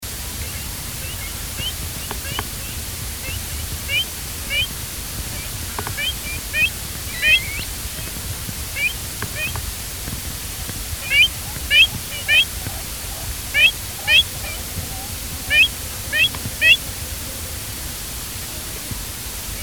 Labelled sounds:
Andean Avocet (Recurvirostra andina)
- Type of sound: call
- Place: Jujuy: Bahía Escondida, Laguna de Vilama, Argentina
- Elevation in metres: 4496
- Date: 2019-02-05 13:30